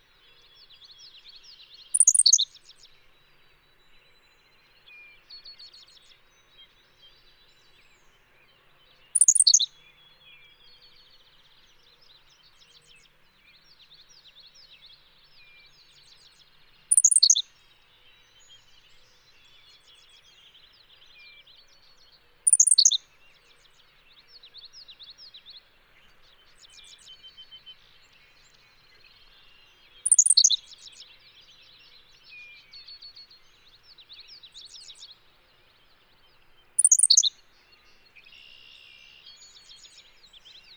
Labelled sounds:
Henslow's Sparrow (Centronyx henslowii)
- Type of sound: song